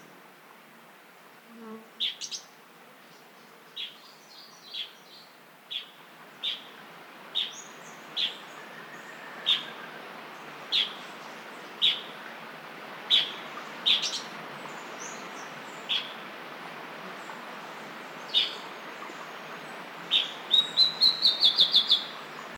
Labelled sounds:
Dull-mantled Antbird (Sipia laemosticta)
- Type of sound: Loudsong and calls